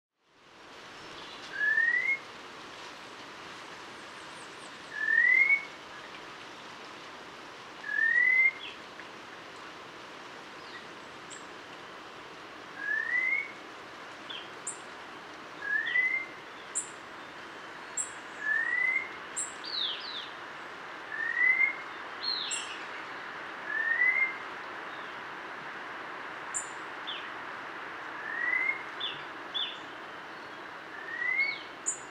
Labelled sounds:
Ruddy-capped Nightingale-Thrush (Catharus frantzii)
- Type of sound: call
- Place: Sendero los Quetzales (Cerro Punta side), Panama
- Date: 2015-03-02 10:00